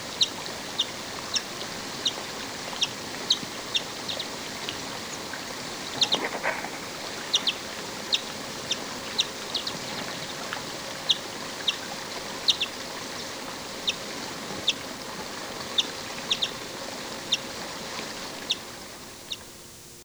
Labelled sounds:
Puna Yellow Finch (Sicalis lutea)